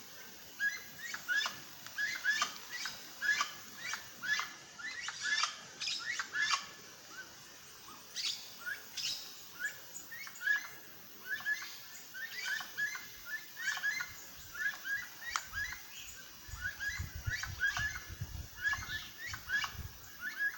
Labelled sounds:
Grey-headed Chachalaca (Ortalis cinereiceps)
- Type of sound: alarm call